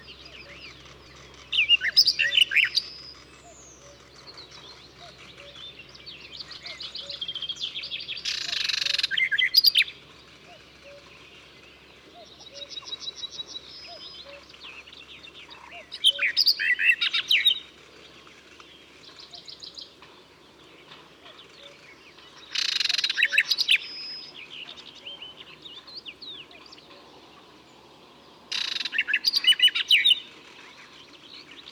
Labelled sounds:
Barred Warbler (Curruca nisoria)
- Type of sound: call, song
- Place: Penderi, Valles pagasts, Latvia
- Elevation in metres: 40
- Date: 2006-06-03 08:35
- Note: First bird of three. The same bird is also in XC690909